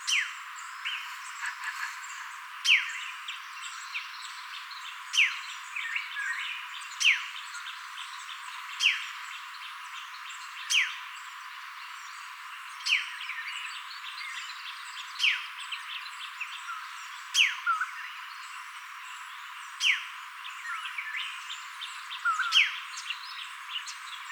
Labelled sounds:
Black-backed Puffback (Dryoscopus cubla)
- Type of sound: call
- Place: Mount Kenya Forest (near Kimunye), Mount Kenya Forest, Kirinyaga County, Kenya
- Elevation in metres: 1900
- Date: 2022-04-16 07:30